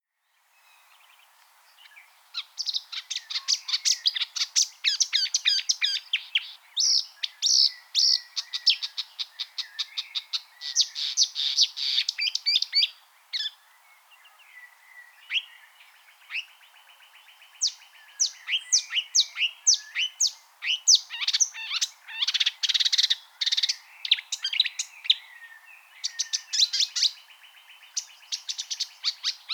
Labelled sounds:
Marsh Warbler (Acrocephalus palustris)
- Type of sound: song
- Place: Wetteraukreis (near Niddatal), Darmstadt, Hessen, Germany
- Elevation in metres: 120
- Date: 2022-05-25 21:00